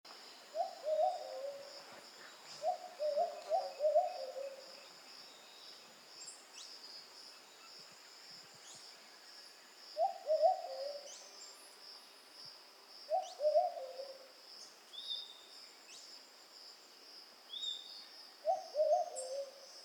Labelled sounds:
Plumbeous Pigeon (Patagioenas plumbea)
- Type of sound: call, song
- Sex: male
- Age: adult
- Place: Sadiri Lodge, Bolivia
- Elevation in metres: 900
- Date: 2023-11-03 06:56
- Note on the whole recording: not seen; several birds; interval shortened at 0:39; some purring calls after 1:48 to 2:25, 2:35